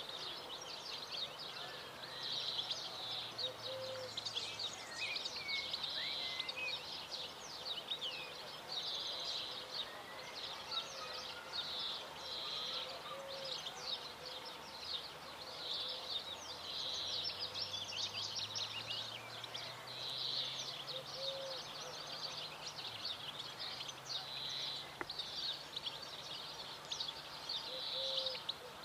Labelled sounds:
European Goldfinch (Carduelis carduelis)